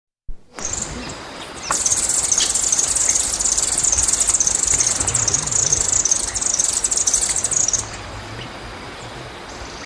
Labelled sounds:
Equatorial Greytail (Xenerpestes singularis)
- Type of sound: song
- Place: below Abra Patricia, Peru
- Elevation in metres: 1350
- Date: 2004-12-14